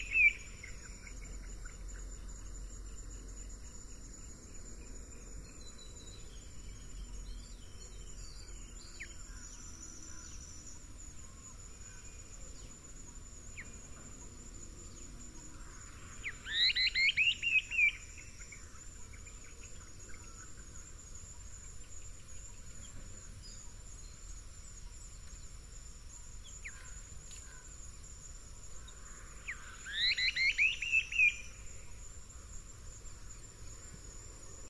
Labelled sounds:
Common Woodshrike (Tephrodornis pondicerianus)
- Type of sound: call